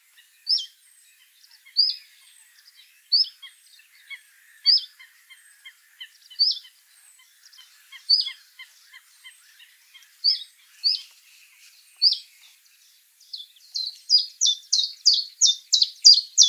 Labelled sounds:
Common Chiffchaff (Phylloscopus collybita)
- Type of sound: tseeo call and song
- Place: Vauvert, Gard, Occitanie, France
- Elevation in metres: 0
- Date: 2017-03-11 06:30